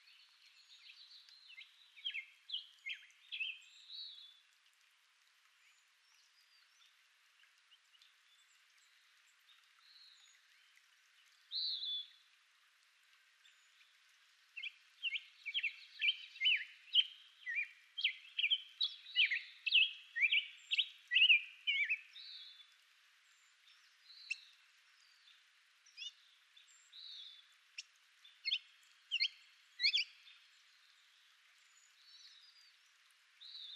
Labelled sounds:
Black-headed Grosbeak (Pheucticus melanocephalus)
- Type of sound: song